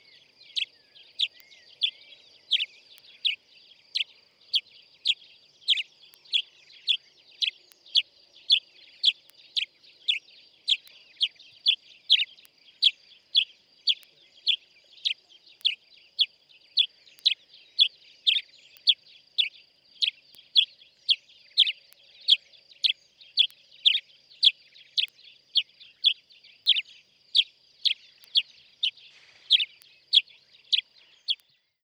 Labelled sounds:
Southern Grey-headed Sparrow (Passer diffusus)